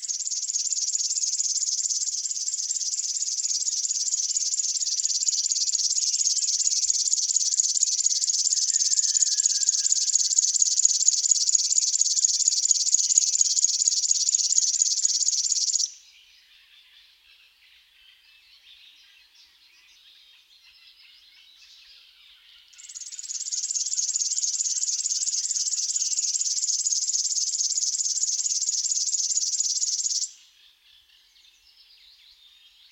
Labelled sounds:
River Warbler (Locustella fluviatilis)
- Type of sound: song